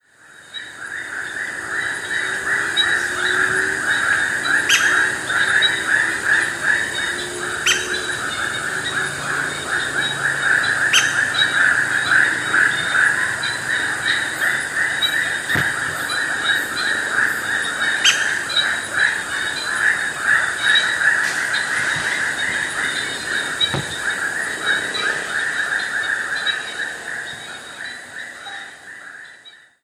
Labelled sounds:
Streak-breasted Woodpecker (Picus viridanus)
- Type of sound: call
- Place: North Seberang Perai (near Kubang Semang), Pulau Pinang, Malaysia
- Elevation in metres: 10
- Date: 2017-11-18 18:30